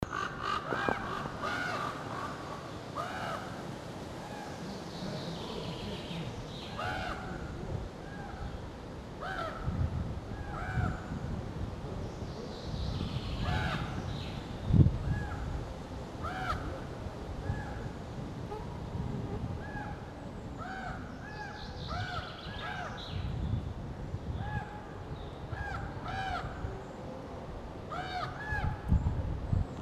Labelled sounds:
Northern Raven (Corvus corax)
- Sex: female, male
- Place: Skolivs'kyi district, Ivano-Frankivs'ka oblast, Ukraine
- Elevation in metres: 650
- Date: 2019-06-11 13:00